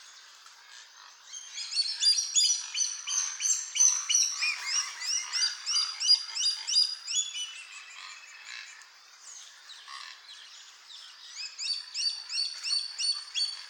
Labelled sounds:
Common Black Hawk (Buteogallus anthracinus)
- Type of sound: song
- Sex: female, male
- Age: adult
- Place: Costa del Este, near Panama City, Panama
- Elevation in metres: 0
- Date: 2020-05-16 06:43